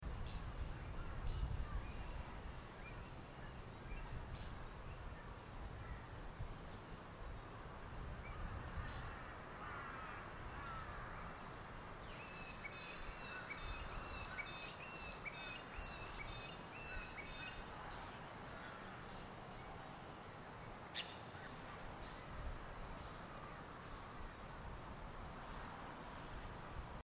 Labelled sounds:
Restless Flycatcher (Myiagra inquieta)
- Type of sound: call
- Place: Tweed Heads South, New South Wales, Australia
- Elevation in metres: 0
- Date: 2013-07-02 09:00
- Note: A bird making the 'frog croak' call